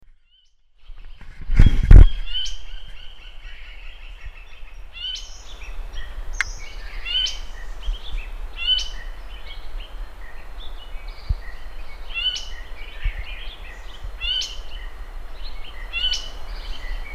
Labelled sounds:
Olive Bulbul (Iole viridescens)
- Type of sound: call
- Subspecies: viridescens
- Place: Taksinmaharat national park, Tambon Mae Tho, Amphoe Mueang Tak, Chang Wat Tak, Thailand
- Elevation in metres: 550
- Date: 2011-12-01 18:00